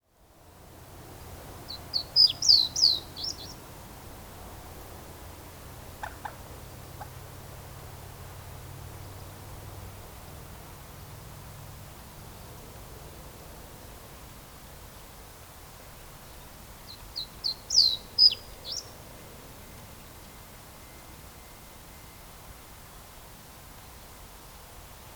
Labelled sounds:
Common Reed Bunting (Emberiza schoeniclus)
- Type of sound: song
- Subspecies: schoeniclus
- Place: Queen Elizabeth Olympic Park, Stratford, United Kingdom
- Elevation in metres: 0
- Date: 2016-07-23 07:30